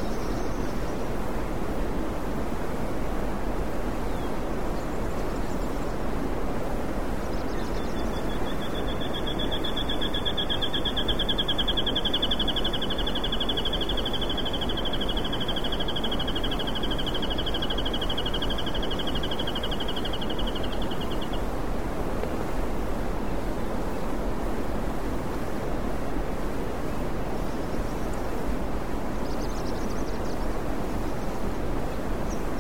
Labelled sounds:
Diademed Tapaculo (Scytalopus schulenbergi)
- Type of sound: song
- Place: Obrajes, 40 minutes downstream from Pelechuco, La Paz, Bolivia
- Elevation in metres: 3300
- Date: 1994-01-21 9:00
- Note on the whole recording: First song starts after 21 seconds. Near the big ruin, called the chollpa